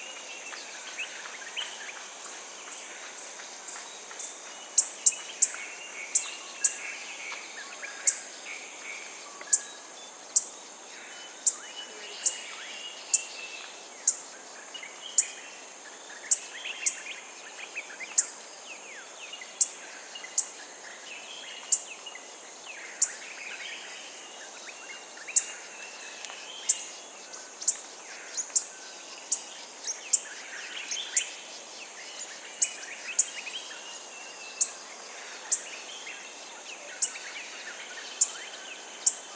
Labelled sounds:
Orange-bellied Flowerpecker (Dicaeum trigonostigma)
- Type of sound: song
- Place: Central Catchment Nature Reserve, Singapore
- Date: 2020-08-19 08:24
- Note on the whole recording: Male. Same bird as the other recording by me, three minutes apart